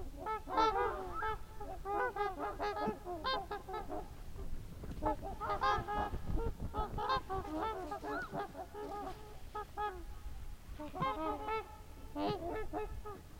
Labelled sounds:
Trumpeter Swan (Cygnus buccinator)
- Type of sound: call